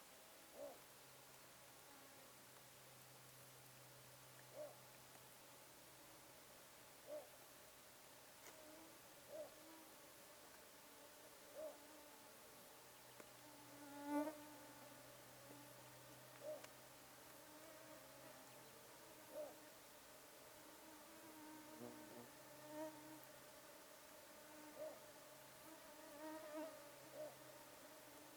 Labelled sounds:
Little Bittern (Ixobrychus minutus)
- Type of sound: song
- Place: Palupõhja, Elva Parish, Tartu County, Estonia
- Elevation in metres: 30
- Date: 2018-06-28 23:33